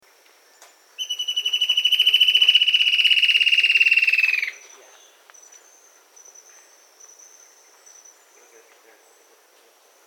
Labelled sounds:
White-browed Antbird (Myrmoborus leucophrys)
- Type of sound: song
- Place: road to the Rio Cuyuni east of Tumeremo, Bolivar, Venezuela
- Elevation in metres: 200
- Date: 2006-12-30 08:45